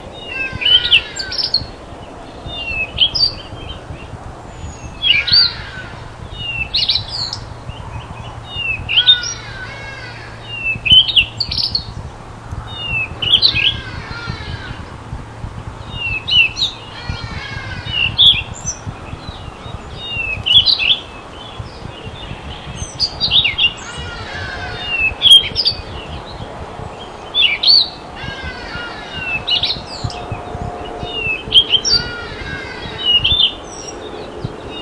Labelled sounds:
Cape Robin-Chat (Cossypha caffra)
- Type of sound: call, song
- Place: Botanical gardens, Bloemfontein, Free State, South Africa
- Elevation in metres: 1400
- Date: 2009-10-17 09:30